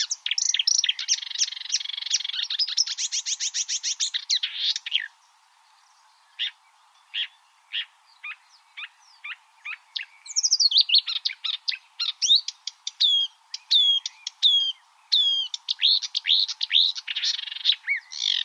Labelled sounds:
Marsh Warbler (Acrocephalus palustris)
- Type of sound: song